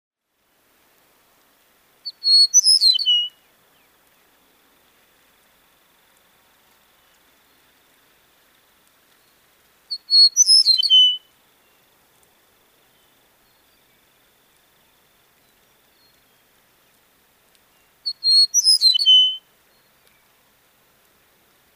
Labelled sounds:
Eastern Meadowlark (Sturnella magna)
- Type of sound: song
- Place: River Lakes Conservation Area near Viera, Brevard Co, Florida, United States
- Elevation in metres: 0
- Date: 2018-03-09 08:13
- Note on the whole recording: perched on fence